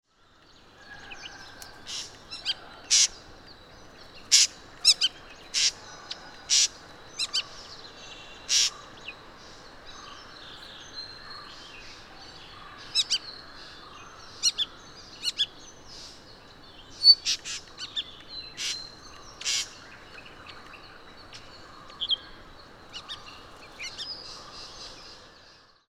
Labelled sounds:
Ashy Drongo (Dicrurus leucophaeus)